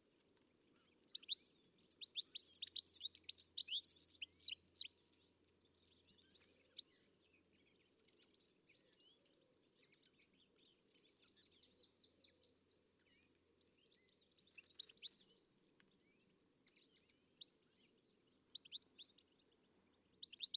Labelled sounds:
European Goldfinch (Carduelis carduelis)
- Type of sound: song